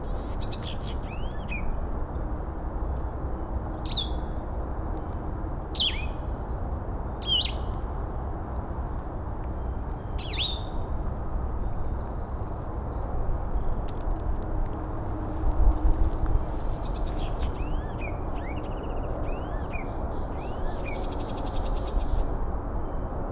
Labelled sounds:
Blue-headed Vireo (Vireo solitarius)